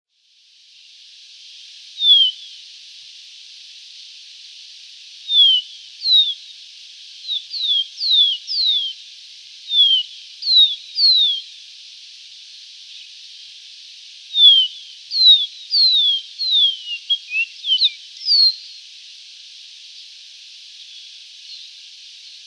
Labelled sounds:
Tawny-bellied Seedeater (Sporophila hypoxantha)
- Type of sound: song
- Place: Fray Bentos, Gualeguaychu, Entre Rios, Argentina
- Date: 2001-03-12